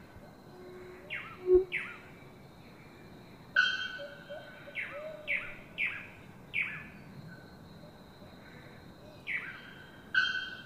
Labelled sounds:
Bare-throated Bellbird (Procnias nudicollis)
- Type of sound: song